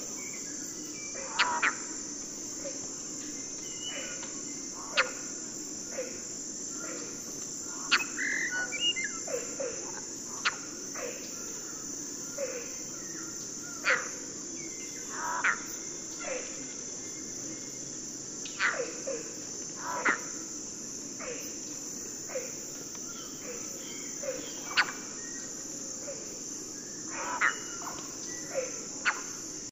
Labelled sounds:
Golden Myna (Mino anais)
- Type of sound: call